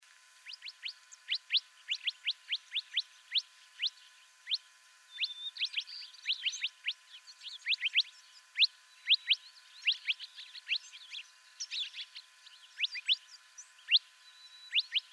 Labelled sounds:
Curve-billed Thrasher (Toxostoma curvirostre)
- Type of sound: call
- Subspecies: celsum
- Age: adult
- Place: Deer Haven Ranch Road, East of Sunsites, Cochise County, Arizona, United States
- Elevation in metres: 1200
- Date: 2016-10-06 08:57
- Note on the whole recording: RPB; immediately adjacent territory to No 1; Chiricahua celsum as some notes, but a very unusual number of calls are more like eastern celsum, two talls; individual/territory no 2 of 2, the first being XC617101